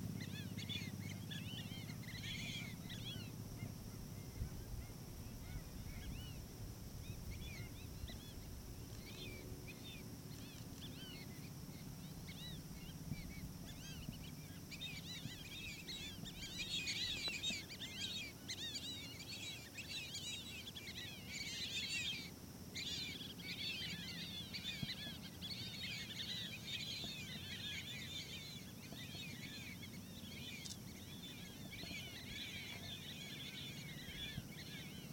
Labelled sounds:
Fulvous Whistling Duck (Dendrocygna bicolor)
- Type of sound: flight call